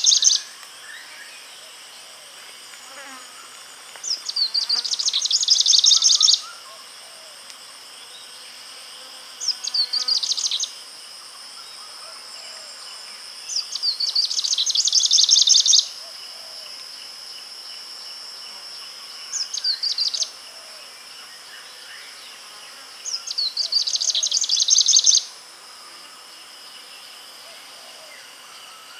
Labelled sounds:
Grey-breasted Prinia (Prinia hodgsonii)
- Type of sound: song